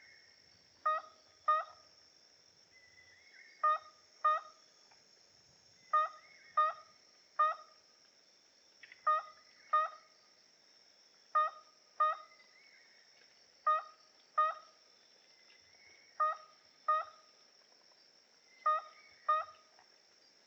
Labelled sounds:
Slaty-legged Crake (Rallina eurizonoides)
- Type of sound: song